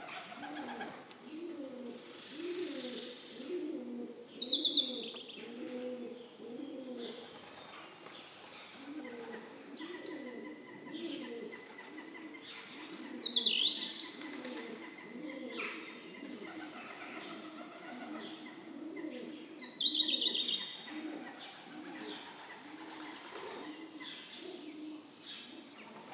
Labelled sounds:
Common Redstart (Phoenicurus phoenicurus)